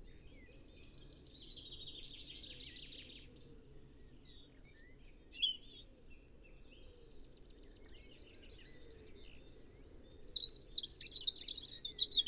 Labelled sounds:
European Robin (Erithacus rubecula)
- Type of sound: song